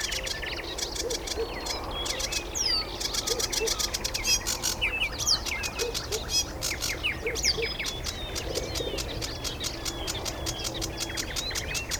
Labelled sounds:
Sedge Warbler (Acrocephalus schoenobaenus)
- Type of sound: song